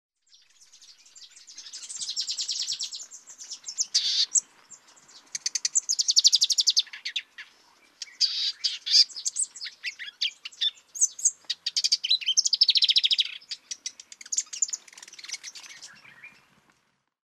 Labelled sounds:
Variable Sunbird (Cinnyris venustus)